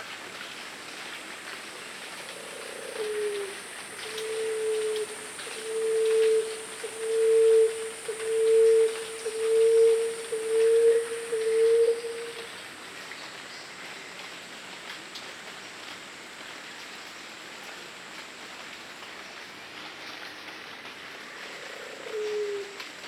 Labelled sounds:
Pacific Emerald Dove (Chalcophaps longirostris)
- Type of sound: song